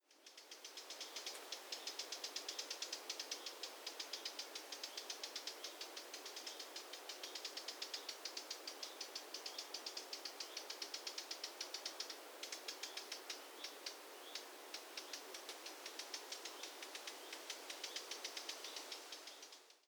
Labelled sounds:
Eurasian Blackcap (Sylvia atricapilla)
- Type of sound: alarm call
- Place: Gmina Ustrzyki Dolne (near Brzegi Dolne), bieszczadzki, Województwo podkarpackie, Poland
- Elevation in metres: 440
- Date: 2020-07-22 13:55